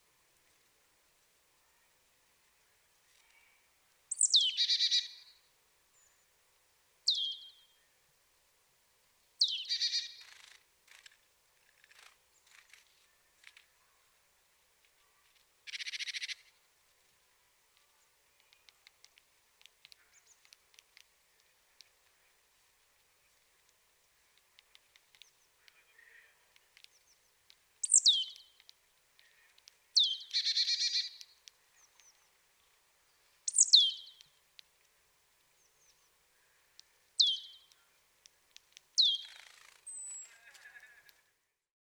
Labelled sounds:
Marsh Tit (Poecile palustris)
- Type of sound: call